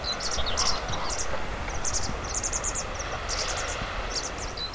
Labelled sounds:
White Wagtail (Motacilla alba)
- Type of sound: begging call
- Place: Gedser Odde, Gedser Point, most southern point of Scandinavia, Denmark
- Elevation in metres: 10
- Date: 2013-06-08 05:20
- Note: A pair of white wagtail have raised 3 or 4 young which is just able to fly around - here at 2.3 it is being feed